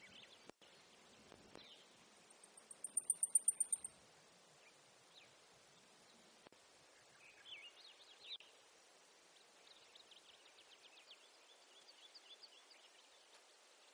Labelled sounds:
Blackpoll Warbler (Setophaga striata)
- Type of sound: song